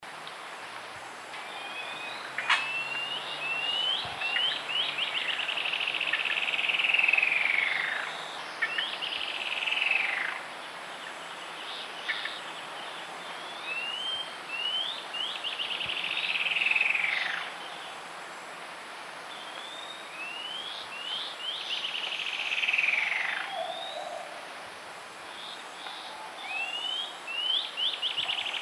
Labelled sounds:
Bluish-slate Antshrike (Thamnomanes schistogynus)
- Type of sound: song
- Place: Rio Chandless, Parque Estadual Chandless, Manoel Urbano, Acre, Brazil
- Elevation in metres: 190
- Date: 2008-02-16 13:22
- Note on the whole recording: DCB 602-9c